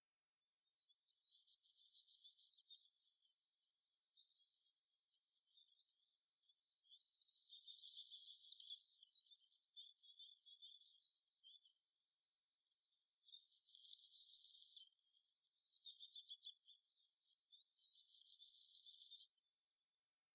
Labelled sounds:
Yellowhammer (Emberiza citrinella)
- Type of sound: song
- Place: Essen-Werden, Ruhrgebiet, Nordrhein-Westfalen, Germany
- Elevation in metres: 120
- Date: 2016-04-24 19:45